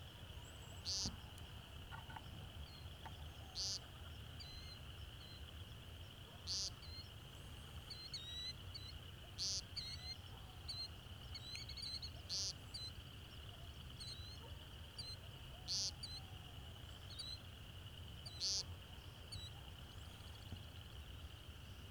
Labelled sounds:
American Woodcock (Scolopax minor)
- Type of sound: call
- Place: 4 (near Benton), Bossier Parish, Louisiana, United States
- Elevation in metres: 70
- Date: 2015-02-08 18:33
- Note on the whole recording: Fol XC217817 Full "roding" display, bird going somewhat out of hearing range. Another bird finishing slightly after the aforementioned bird began. I turned, following the sound of the first bird, which finally came back into range as it climbed, dropped, then began calling after a slightly longer break following touchdown than usual